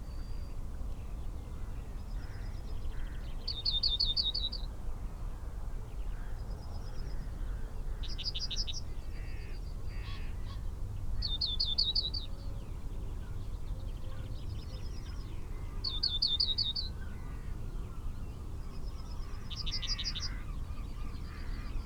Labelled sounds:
Yellowhammer (Emberiza citrinella)